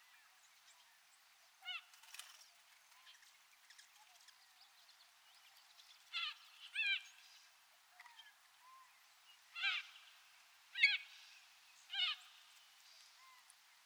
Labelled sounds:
Scott's Oriole (Icterus parisorum)